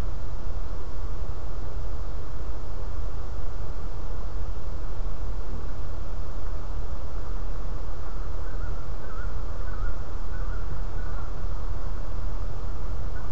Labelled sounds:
Black Tinamou (Tinamus osgoodi)
- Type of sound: song